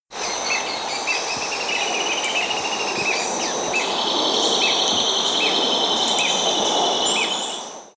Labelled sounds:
Yellow-billed Jacamar (Galbula albirostris)
- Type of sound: song
- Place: Roura, Montagne des Chevaux, French Guiana
- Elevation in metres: 110
- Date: 2020-03-16 09:00